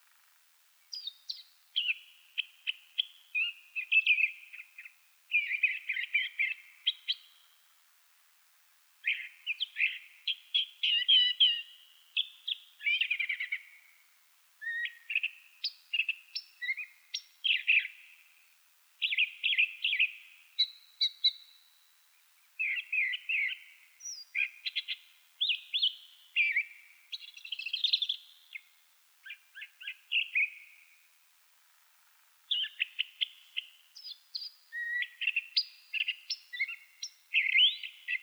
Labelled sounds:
Crissal Thrasher (Toxostoma crissale)
- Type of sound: song